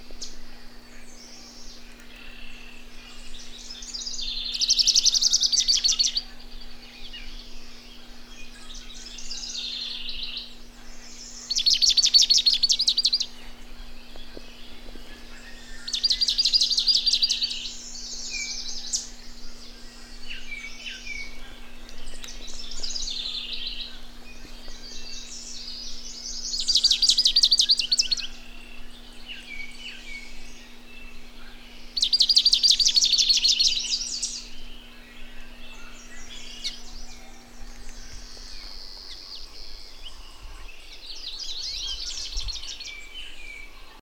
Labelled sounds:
American Goldfinch (Spinus tristis)
- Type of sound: song